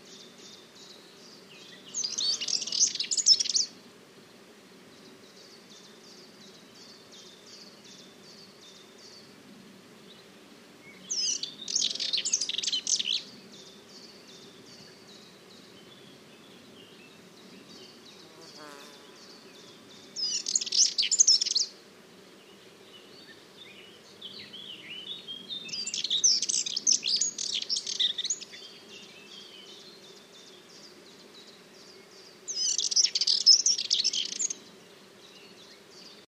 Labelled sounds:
Moltoni's Warbler (Curruca subalpina)
- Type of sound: song